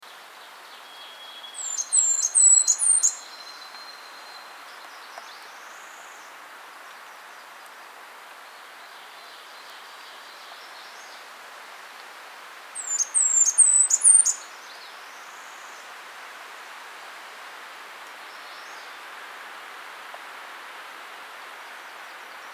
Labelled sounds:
Blackburnian Warbler (Setophaga fusca)
- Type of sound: song
- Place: Bear Head Lake State Park, St. Louis, Minnesota, United States
- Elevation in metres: 450
- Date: 2012-05-19 12:00
- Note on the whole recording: Natural song from an unseen bird along hiking trail. Different bird than XC101580